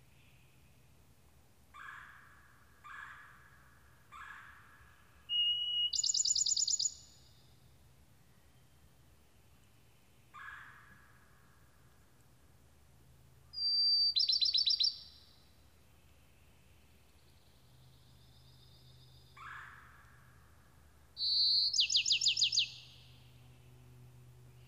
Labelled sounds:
Bachman's Sparrow (Peucaea aestivalis)
- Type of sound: song